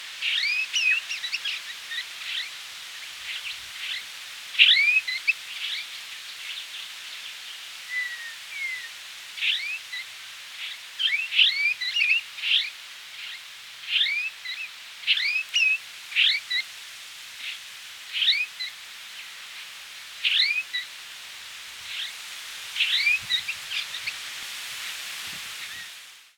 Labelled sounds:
Hooded Robin (Melanodryas cucullata)
- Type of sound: call
- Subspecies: cucullata
- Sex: female, male
- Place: Mount Hope, Cobar Shire Council, New South Wales, Australia
- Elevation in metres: 200
- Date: 2017-09-14 09:10
- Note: Soft calls from male and female in response to playback of recorded male